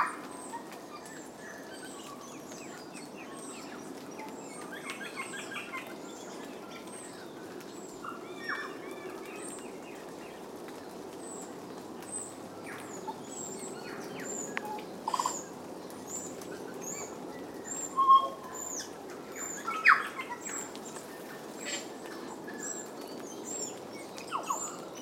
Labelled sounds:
Tui (Prosthemadera novaeseelandiae)
- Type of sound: song